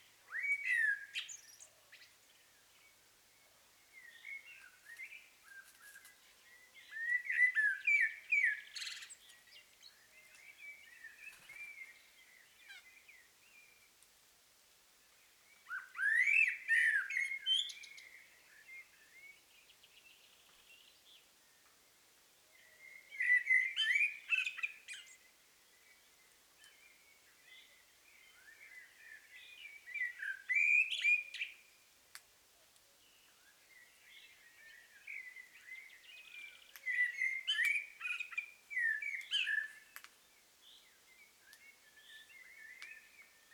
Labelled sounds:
Common Blackbird (Turdus merula)
- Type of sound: song